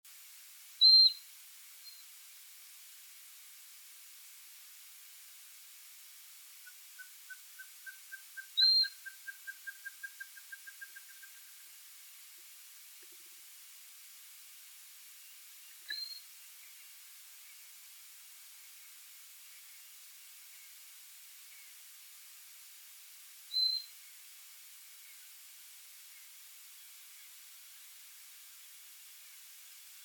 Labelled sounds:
Rufous Casiornis (Casiornis rufus)
- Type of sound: call
- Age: adult
- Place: Machariapo Valley between Sepia and Sipla, Franz Tamayo, Bolivia
- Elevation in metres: 800
- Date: 2023-10-25 10:29